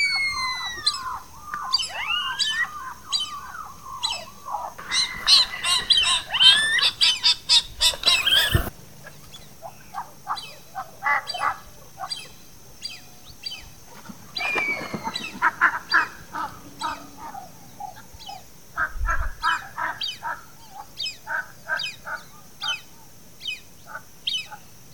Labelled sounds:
Muscovy Duck (Cairina moschata)